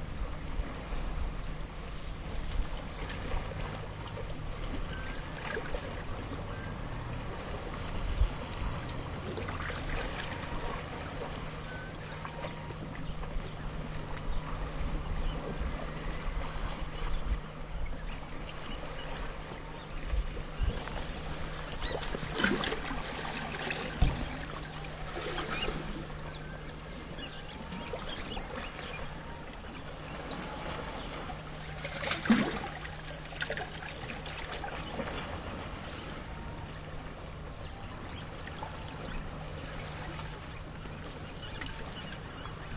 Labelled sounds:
Surfbird (Calidris virgata)
- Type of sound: call